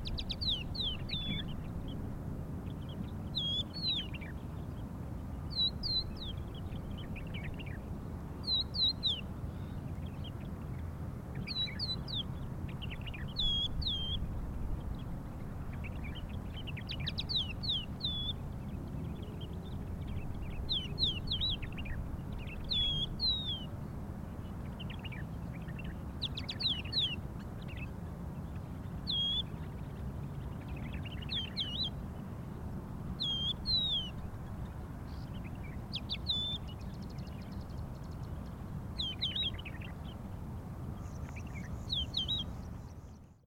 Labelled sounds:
Crested Lark (Galerida cristata)
- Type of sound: song